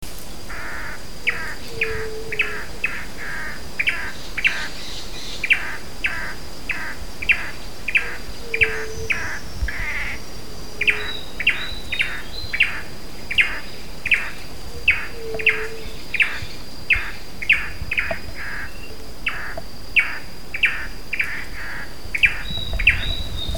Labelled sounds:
Blue Manakin (Chiroxiphia caudata)
- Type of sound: call
- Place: Mata do Barão, Londrina - PR, Brazil
- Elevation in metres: 600
- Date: 2010-10-27 8:02